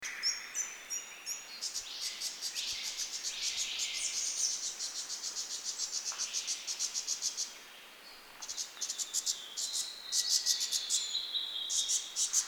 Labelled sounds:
White-browed Scrubwren (Sericornis frontalis)
- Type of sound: call
- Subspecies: frontalis
- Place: Wirrawilla Rainforest walk, Toolangi, Victoria, Australia
- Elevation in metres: 650
- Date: 2015-10-13 10:14